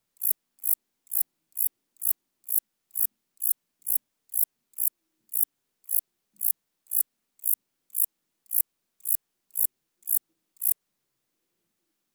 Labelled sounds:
Basque Bush-cricket (Zeuneriana abbreviata)
- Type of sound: calling song
- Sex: male
- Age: adult
- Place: (Pyrénées Atlantiques) Buzy, Tourbiere d’ Ourte et Serruse, 8-VIII-2020 – loc 1, France
- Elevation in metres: 368
- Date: 2020-08-09 01:23
- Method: studio recording